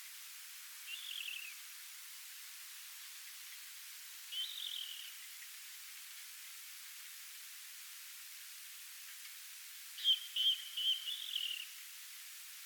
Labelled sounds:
Water Rail (Rallus aquaticus)
- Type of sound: nocturnal flight call
- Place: Bremerhaven, Bremen, Germany
- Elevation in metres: 10
- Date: 2020-05-23 00:30